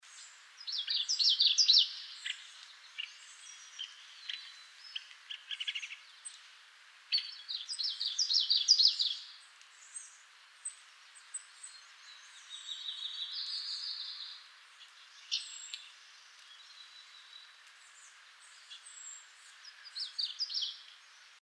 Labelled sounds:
Common Yellowthroat (Geothlypis trichas)
- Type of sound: song
- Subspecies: arizela
- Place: Stewart, British Columbia, Canada
- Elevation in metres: 20
- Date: 2014-06-24 11:59